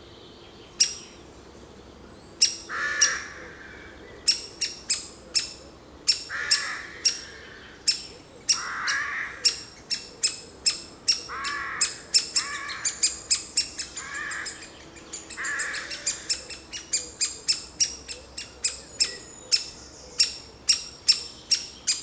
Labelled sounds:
Great Spotted Woodpecker (Dendrocopos major)